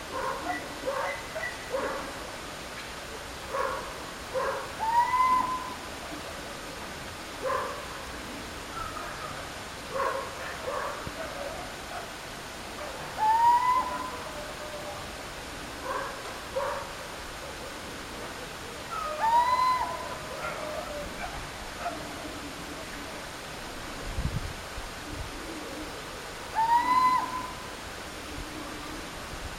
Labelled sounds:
Little Owl (Athene noctua)
- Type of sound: song